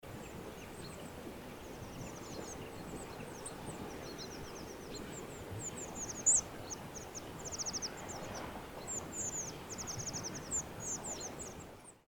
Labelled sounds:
Hawfinch (Coccothraustes coccothraustes)
- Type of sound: flight call
- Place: Helsinki, Santahamina, Finland
- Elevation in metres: 10
- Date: 2022-10-02 09:15